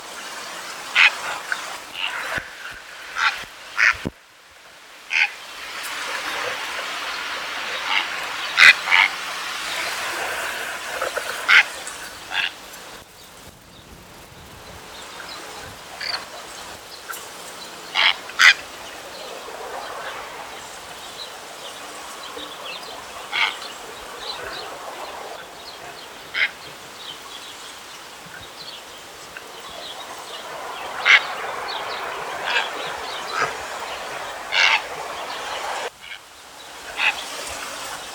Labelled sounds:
Purple Heron (Ardea purpurea)
- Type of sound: call
- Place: Eilot bassin, HaArava Region, Be'er Sheva, South District, Israel
- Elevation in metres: 20
- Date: 2016-04-12 18:46